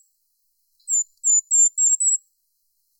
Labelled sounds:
Golden-crowned Kinglet (Regulus satrapa)
- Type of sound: song
- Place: May Lake, Yosemite NP, California, United States
- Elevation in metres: 2700
- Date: 2007-06-28 10:20